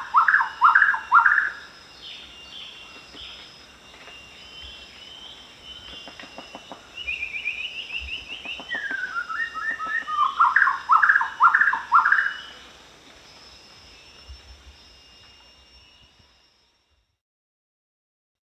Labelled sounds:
White-crowned Shama (Copsychus stricklandii)
- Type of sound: song